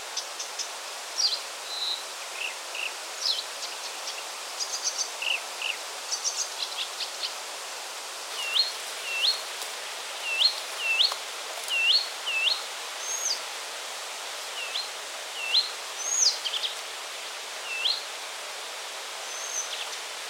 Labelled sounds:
Blyth's Reed Warbler (Acrocephalus dumetorum)
- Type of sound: song